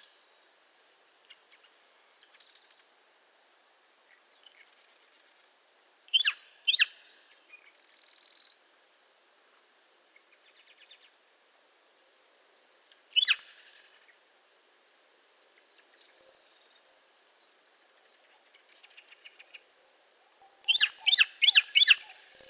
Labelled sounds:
Great-tailed Grackle (Quiscalus mexicanus)